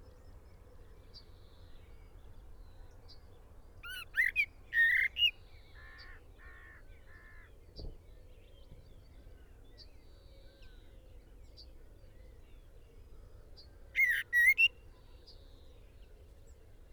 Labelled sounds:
Common Blackbird (Turdus merula)
- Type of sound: song